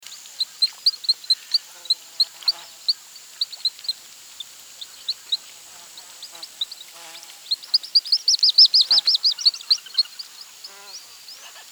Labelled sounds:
Little Stint (Calidris minuta)
- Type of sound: flight call
- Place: Lake Manyara National Park, road loop to lake, Babati, Arusha, Tanzania
- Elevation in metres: 950
- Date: 2017-10-31 10:19